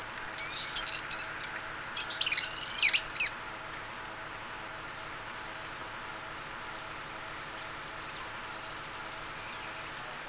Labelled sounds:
White-banded Tyrannulet (Mecocerculus stictopterus)
- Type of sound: call
- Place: Bosque Protegido Huashapamba, Loja, Ecuador
- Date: 2010-12-31
- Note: One agitated individual